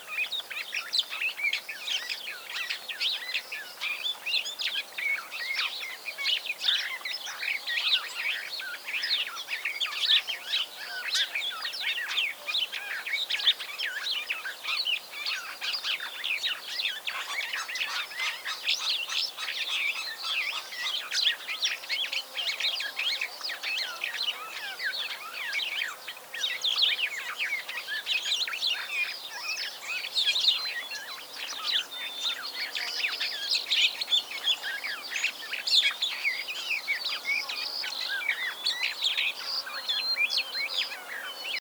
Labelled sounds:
Bendire's Thrasher (Toxostoma bendirei)
- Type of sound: song